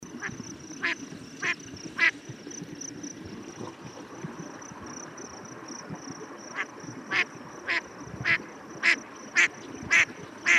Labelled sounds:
Gadwall (Mareca strepera)
- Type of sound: call
- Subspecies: strepera
- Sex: female
- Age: adult
- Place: Ruby Lake National Wildlife Refuge, Elko County, Nevada, United States
- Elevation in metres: 1800
- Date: 2018-06-10 10:04
- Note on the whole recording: calls of female, perhaps distressed at my presence close to nest or chicks